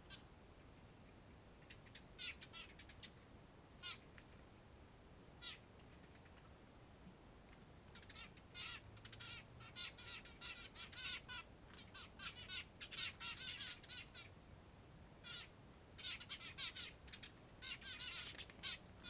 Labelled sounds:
Eurasian Tree Sparrow (Passer montanus)